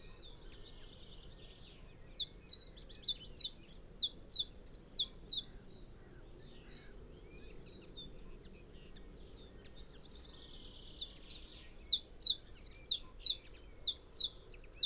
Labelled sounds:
Common Chiffchaff (Phylloscopus collybita)
- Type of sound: song